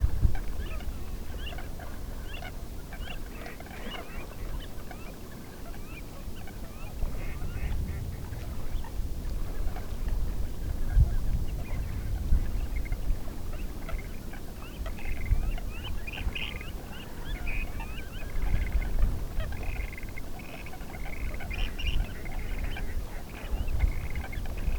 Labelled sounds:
American Coot (Fulica americana)
- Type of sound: call
- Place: Hope Lake, Glacier County, Montana, United States
- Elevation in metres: 1200
- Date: 2016-09-24 18:27